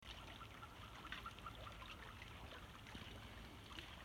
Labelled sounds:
White-tailed Eagle (Haliaeetus albicilla)
- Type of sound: call
- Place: Borre Soe, Silkeborg Municipality, Central Denmark Region, Denmark
- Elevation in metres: 30
- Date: 2019-11-13 15:45
- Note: Breeding pair marking territory. Both birds in same tree